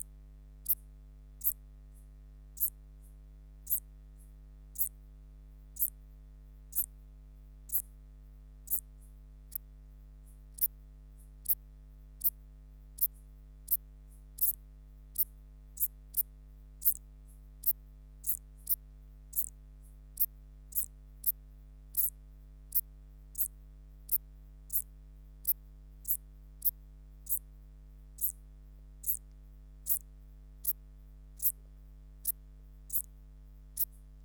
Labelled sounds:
Uvarov's Marbled Bush-cricket (Eupholidoptera uvarovi)
- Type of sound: calling song